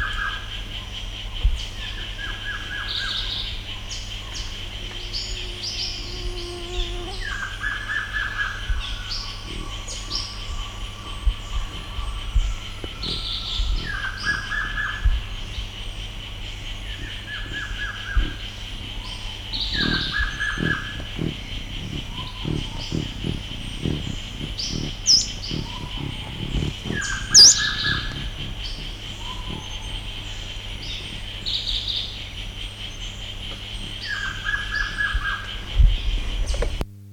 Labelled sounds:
Collared Trogon (Trogon collaris)
- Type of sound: song